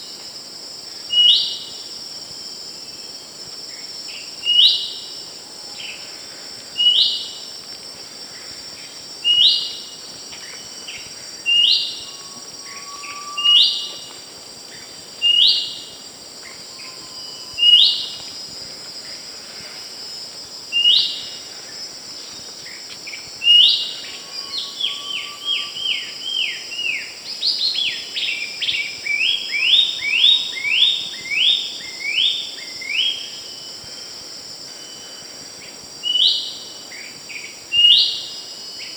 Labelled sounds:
Ferruginous Babbler (Pellorneum bicolor)
- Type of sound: call
- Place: Peninsular Malaysia (near Simpang Pertang), Negeri Sembilan, Malaysia
- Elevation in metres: 110
- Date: 1984-08-08 10:30
- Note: One close to ground, in area of inundated primary forest